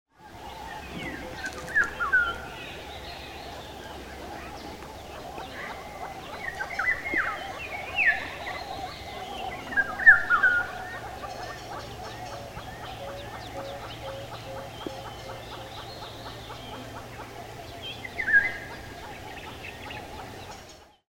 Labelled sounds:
African Golden Oriole (Oriolus auratus)
- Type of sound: song
- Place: Kiang West, Lower River, Gambia
- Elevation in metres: 40
- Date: 2018-06-22 07:30